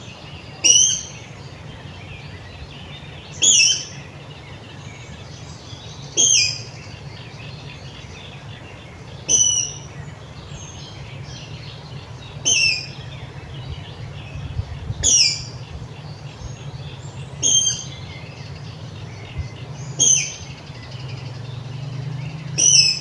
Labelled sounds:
Water Rail (Rallus aquaticus)
- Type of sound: alarm call, call
- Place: Nyköping--Ängstugans fågeltorn, Sweden
- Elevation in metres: 1
- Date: 2022-06-04 11:50